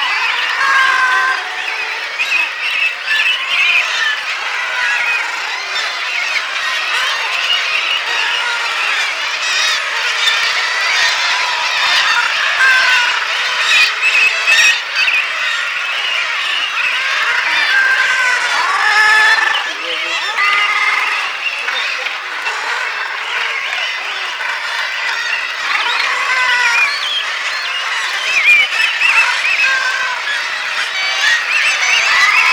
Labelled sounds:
Common Murre (Uria aalge)